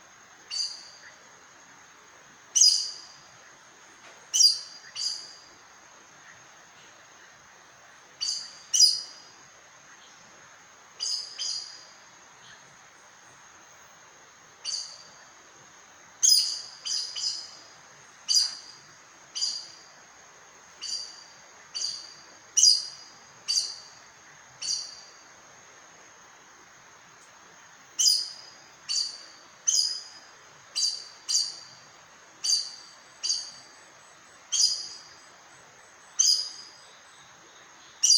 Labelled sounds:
Collared Aracari (Pteroglossus torquatus)
- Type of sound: song